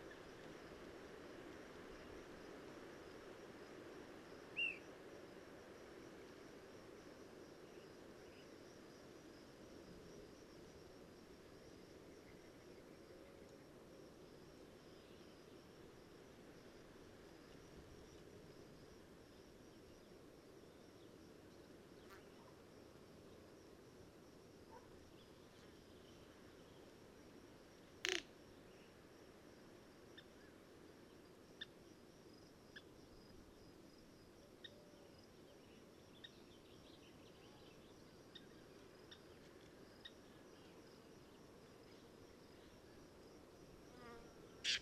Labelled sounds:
Greater Roadrunner (Geococcyx californianus)